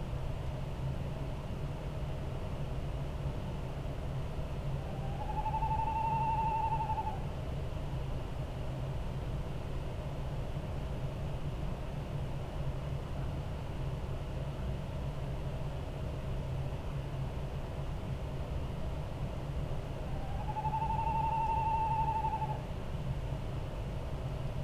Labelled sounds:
Tawny Owl (Strix aluco)
- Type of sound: call